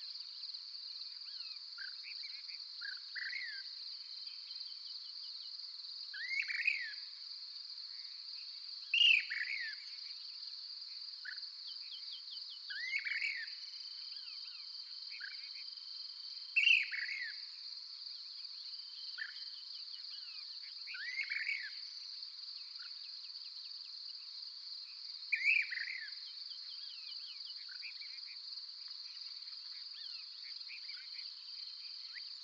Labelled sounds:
Brown-crested Flycatcher (Myiarchus tyrannulus)
- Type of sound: dawn song